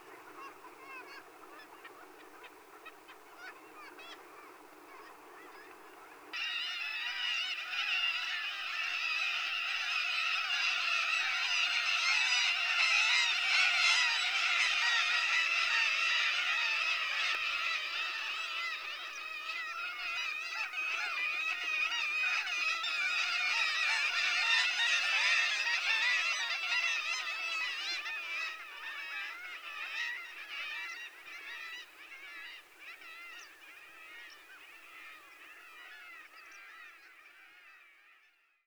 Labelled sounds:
Black-legged Kittiwake (Rissa tridactyla)
- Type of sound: call